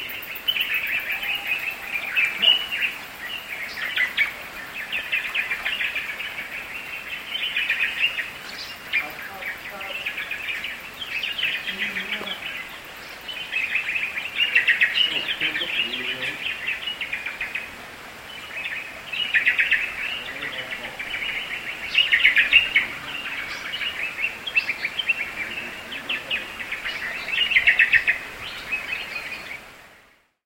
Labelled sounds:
White-spectacled Bulbul (Pycnonotus xanthopygos)
- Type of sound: call, song
- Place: Wadi Hanna, Oman
- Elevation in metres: 50
- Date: 2014-11-07 12:59